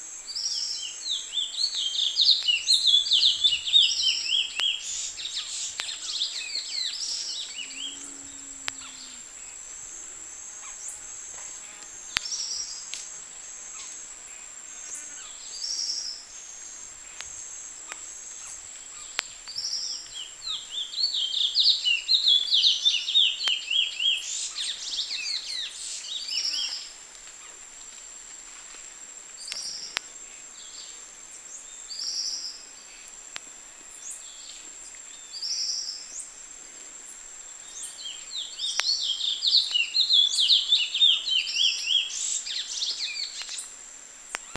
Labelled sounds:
Chestnut-bellied Seed Finch (Sporophila angolensis)
- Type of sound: song